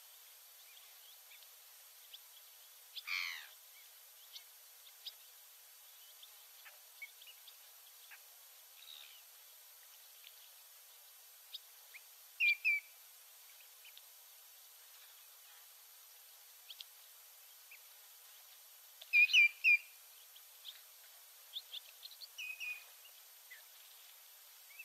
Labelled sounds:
Common Greenshank (Tringa nebularia)
- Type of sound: call